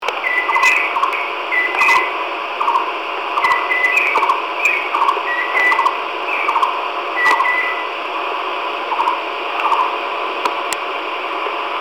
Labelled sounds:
Chestnut-winged Cuckoo (Clamator coromandus)
- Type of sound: call
- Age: adult
- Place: Yebyu (near Myaukpu), Dawei, Tanintharyi Region, Myanmar
- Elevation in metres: 20
- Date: 2014-05-01 08:30